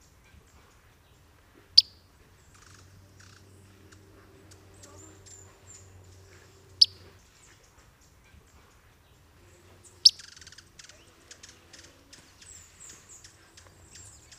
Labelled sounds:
Snowy-throated Kingbird (Tyrannus niveigularis)
- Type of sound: call